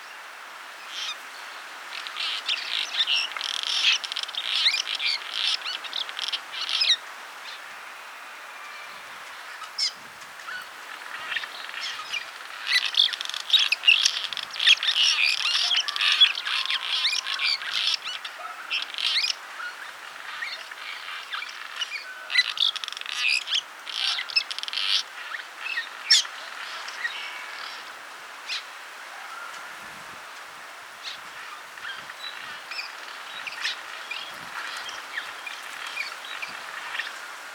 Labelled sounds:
American Cliff Swallow (Petrochelidon pyrrhonota)
- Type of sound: call